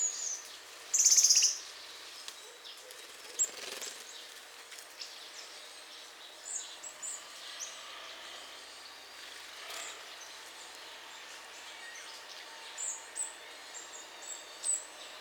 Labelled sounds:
Hawfinch (Coccothraustes coccothraustes)
- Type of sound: call